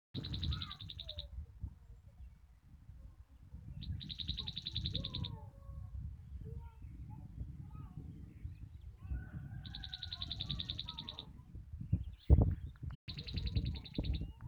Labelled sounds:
Grey-backed Camaroptera (Camaroptera brevicaudata)
- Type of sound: song
- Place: kwakilusu, oloitoktok, Kenya
- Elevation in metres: 1400
- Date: 2017-11-24 09:12
- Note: a bird moving between branches